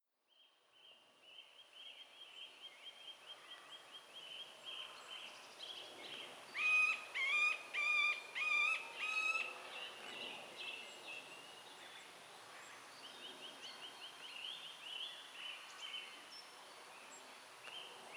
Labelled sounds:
Middle Spotted Woodpecker (Dendrocoptes medius)
- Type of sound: call, song
- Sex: male
- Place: Borculo, Berkelland, Gelderland, Netherlands
- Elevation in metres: 30
- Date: 2018-03-27 07:55